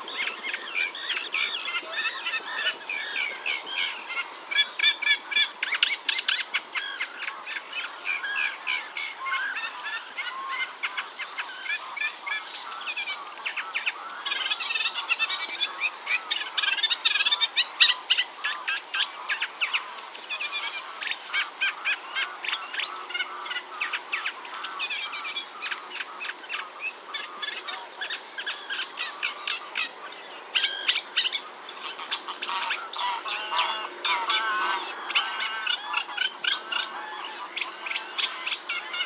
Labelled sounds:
Eurasian Reed Warbler (Acrocephalus scirpaceus)
- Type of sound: song